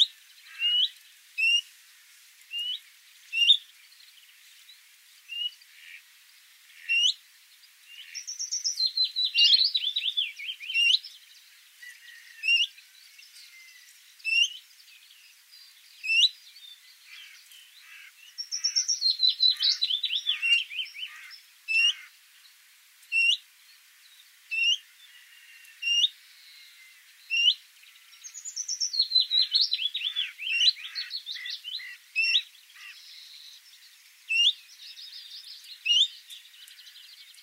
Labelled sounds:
Willow Warbler (Phylloscopus trochilus)